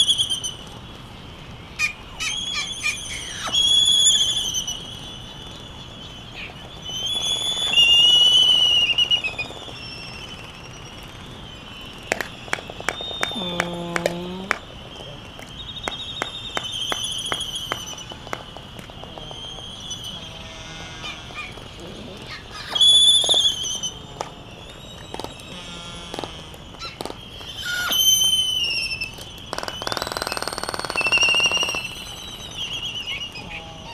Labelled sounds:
Laysan Albatross (Phoebastria immutabilis)